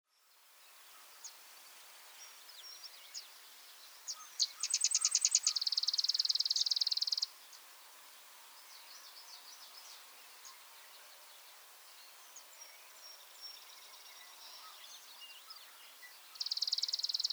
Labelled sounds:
Sedge Wren (Cistothorus stellaris)
- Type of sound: call, song
- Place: Pointe-Leblanc, Le Haut-Saint-Laurent, Québec, Canada
- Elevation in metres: 50
- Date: 2015-07-05 06:54
- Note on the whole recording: Same individual featured in XC294006. Habitat: grassland, shrubland, freshwater marsh